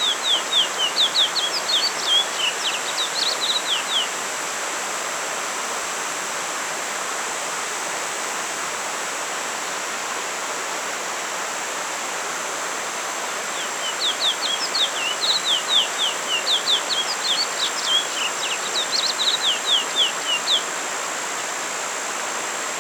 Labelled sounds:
Chestnut-bellied Seed Finch (Sporophila angolensis)
- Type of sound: song by a male